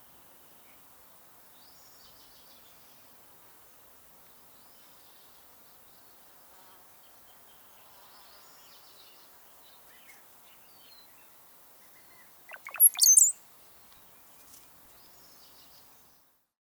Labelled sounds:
Brown-headed Cowbird (Molothrus ater)
- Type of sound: song